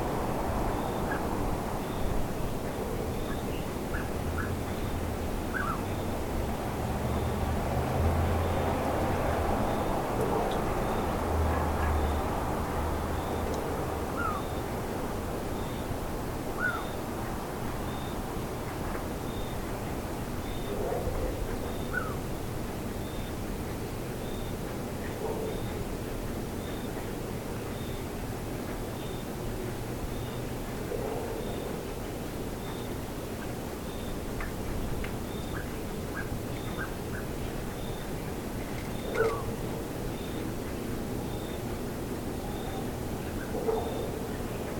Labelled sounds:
Common Poorwill (Phalaenoptilus nuttallii)
- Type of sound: call
- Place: East Loma Alta Drive, Altadena, Los Angeles County, California, United States
- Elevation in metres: 460
- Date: 2019-03-14 22:03
- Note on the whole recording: Soft, uncommon calls recorded at a range of about 8 meters while the bird was perched on a roadcut at the edge of a residential neighborhood. I heard the same vocalizations at this location on the previous night when two common poorwills were interacting at close range, so this may be courtship behavior (?). Equipment: Sony PCM-M10 and a Sennheiser ME67. Edits: trimmed and normalized to -3 dB. Background noise from a barking dog, passing cars, and wind is also audible